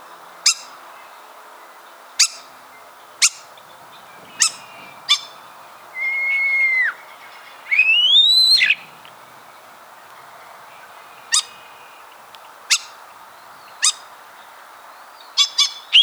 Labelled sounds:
Common Starling (Sturnus vulgaris)
- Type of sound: song